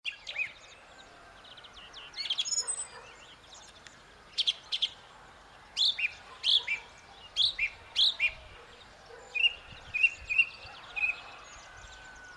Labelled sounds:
Song Thrush (Turdus philomelos)
- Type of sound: song
- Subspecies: philomelos
- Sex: male
- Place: Toky, Pidvolochys'kyi district, Ternopil's'ka oblast, Ukraine
- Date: 2017-03-23 09:30